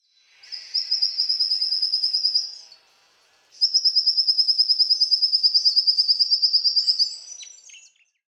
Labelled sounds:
White-throated Honeyeater (Melithreptus albogularis)
- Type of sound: song
- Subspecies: inopinatus
- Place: Yuraygir National Park, New South Wales, Australia
- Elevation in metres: 10
- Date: 2015-10-17 08:30